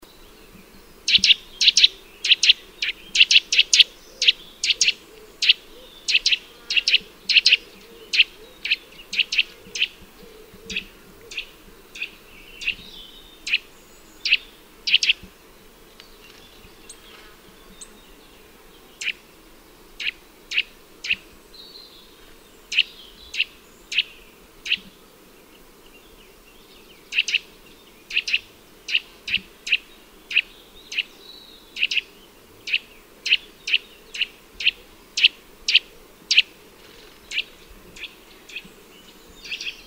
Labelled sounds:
Eurasian Nuthatch (Sitta europaea)
- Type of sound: call
- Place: Bocchigliero, Province of Cosenza, Calabria, Italy
- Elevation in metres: 950
- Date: 2013-07-02 08:51
- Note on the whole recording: Call issued on top of an oak tree